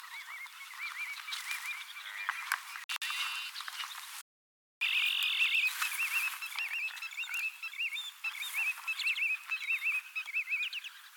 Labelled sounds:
Willet (Tringa semipalmata)
- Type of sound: call
- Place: Galloway, Atlantic, New Jersey, United States
- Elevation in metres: 0
- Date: 2021-05-14 10:00